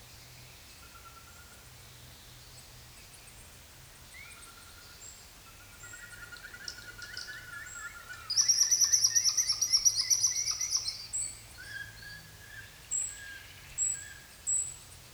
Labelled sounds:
Eurasian Pygmy Owl (Glaucidium passerinum)
- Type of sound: call